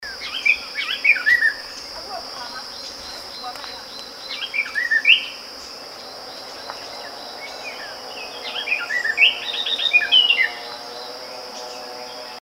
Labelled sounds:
Rwenzori Hill Babbler (Sylvia atriceps)
- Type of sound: song
- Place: Mount Oku, Bamenda Highlands, Cameroon
- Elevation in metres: 2500
- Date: 2012-04-05
- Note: More bees and chainsaws